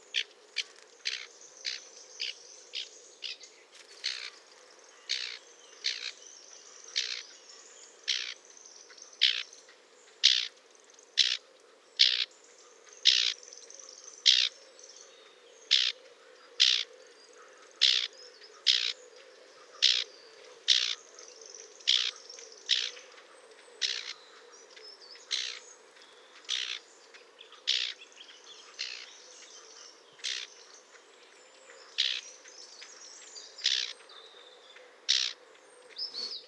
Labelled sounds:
Eurasian Reed Warbler (Acrocephalus scirpaceus)